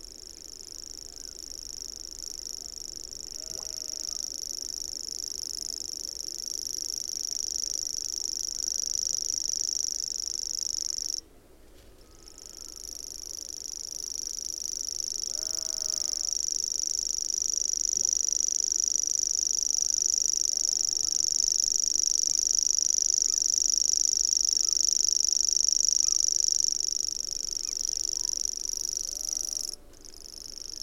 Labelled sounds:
Common Grasshopper Warbler (Locustella naevia)
- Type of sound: song